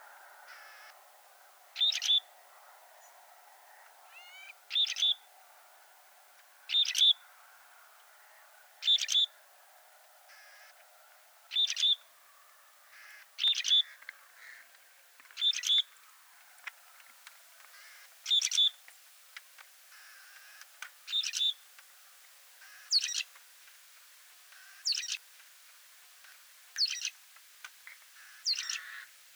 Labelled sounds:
Somali Fiscal (Lanius somalicus)
- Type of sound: song